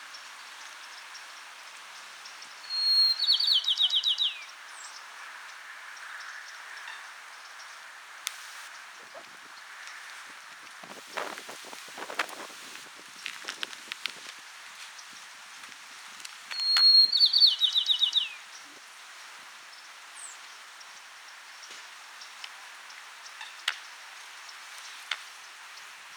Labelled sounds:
White-crowned Sparrow (Zonotrichia leucophrys)
- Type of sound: song
- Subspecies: nuttalli
- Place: Golden Gate Park, San Francisco County, California, United States
- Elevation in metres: 50
- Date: 2019-02-18 13:30